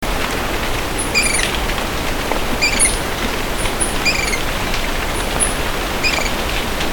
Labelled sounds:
Brazilian Ruby (Clytolaema rubricauda)
- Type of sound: call
- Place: Estrada da Graciosa, Paraná state, Brazil
- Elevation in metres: 920
- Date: 2010-07-23 12:07
- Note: Perched female